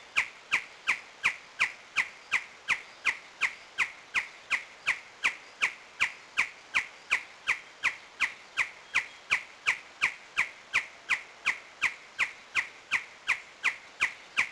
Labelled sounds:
Rufous-vented Tapaculo (Scytalopus femoralis)
- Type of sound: song